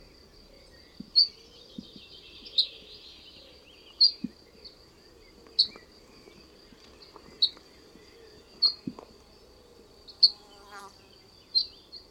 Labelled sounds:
Ortolan Bunting (Emberiza hortulana)
- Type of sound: call
- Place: Arrondissement de Confolens (near Souvigné), Charente, Nouvelle-Aquitaine, France
- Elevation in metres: 100
- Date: 2022-05-19 13:00